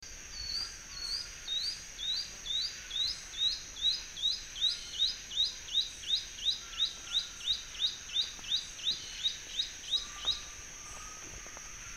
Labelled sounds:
Plain-throated Antwren (Isleria hauxwelli)
- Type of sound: alarm call, call
- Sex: male
- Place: Puerto Maldonado, Tambopata, Madre de Dios, Peru
- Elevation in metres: 200
- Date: 2013-11-02 05:30